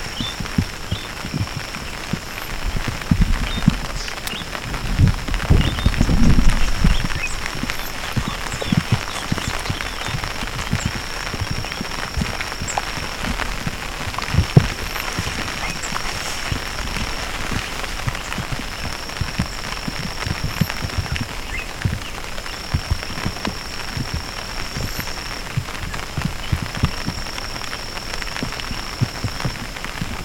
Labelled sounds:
Forbes's Mannikin (Lonchura forbesi)
- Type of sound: song